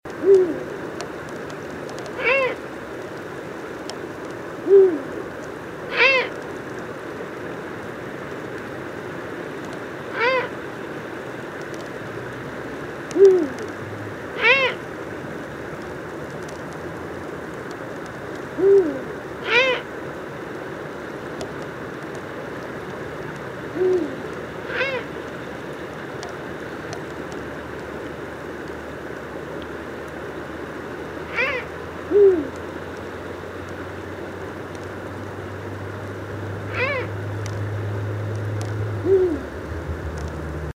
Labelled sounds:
Eurasian Eagle-Owl (Bubo bubo)
- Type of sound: call, song
- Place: Møre og Romsdal, Norway
- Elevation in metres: 20
- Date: 2012-04-03